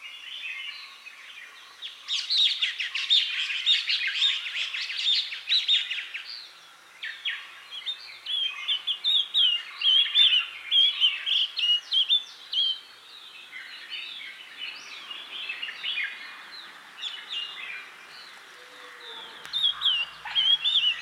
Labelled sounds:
Nilgiri Flycatcher (Eumyias albicaudatus)
- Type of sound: song